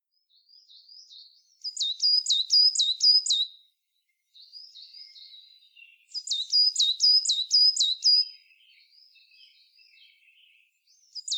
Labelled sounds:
Coal Tit (Periparus ater)
- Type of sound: song
- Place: Neubois, Bas-Rhin, Grand Est, France
- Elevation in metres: 700
- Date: 2016-05-06 16:58